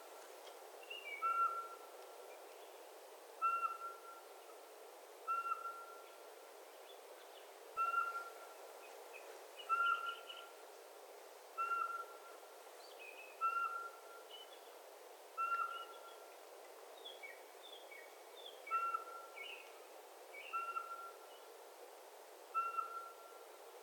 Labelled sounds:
Eurasian Pygmy Owl (Glaucidium passerinum)
- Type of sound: song
- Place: Hoenderloo, Apeldoorn, Gelderland, Netherlands
- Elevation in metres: 90
- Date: 2021-04-11 20:57